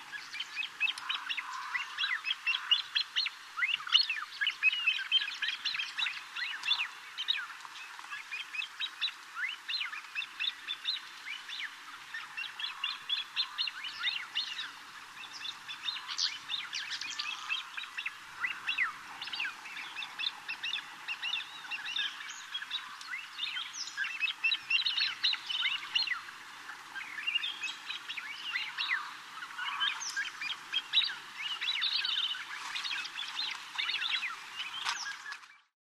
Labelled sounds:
Grey-winged Francolin (Scleroptila afra)
- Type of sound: call